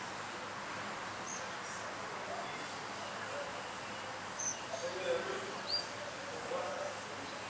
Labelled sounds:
European Pied Flycatcher (Ficedula hypoleuca)
- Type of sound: nocturnal flight call
- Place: Urbanização Mato Santo Espírito, Tavira, Faro, Portugal
- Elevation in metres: 30
- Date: 2021-09-12 00:17
- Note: Recorder: Zoom H1n Windscreen: Zoom WSU-1 Editing: Audacity (High-pass filter 2500Hz/6dB, sound normalized to -3dB)